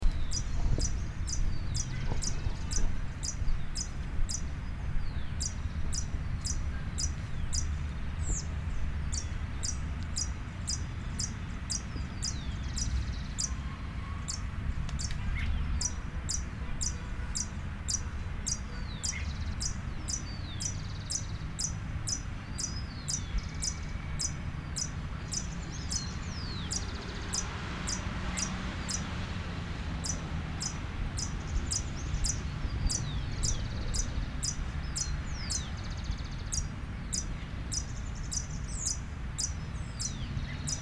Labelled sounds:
Sparkling Violetear (Colibri coruscans)
- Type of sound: song
- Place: FARALLON DE MEDINA, Colombia
- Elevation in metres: 2100
- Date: 2007-04-05 10:30